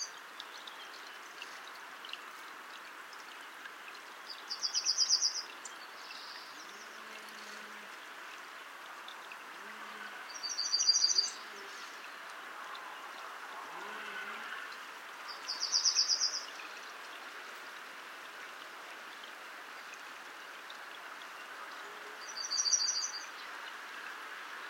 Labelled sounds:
Yellowhammer (Emberiza citrinella)
- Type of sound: song